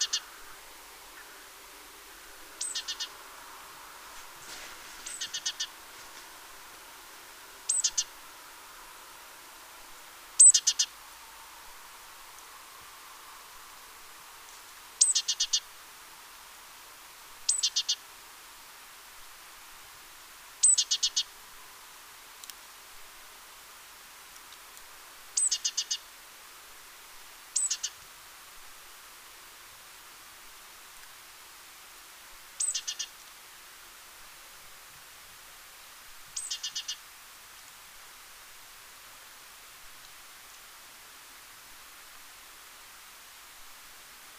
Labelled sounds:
Great Tit (Parus major)